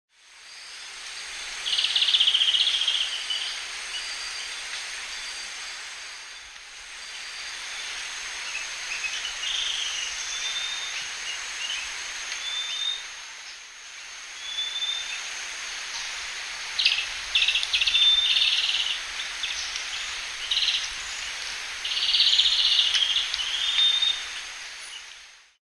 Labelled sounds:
Sapayoa (Sapayoa aenigma)
- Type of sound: call, calls
- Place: Esmeraldas: Agua Blanca, Río Chimbagal, Ecuador
- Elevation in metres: 100
- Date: 2001-05-23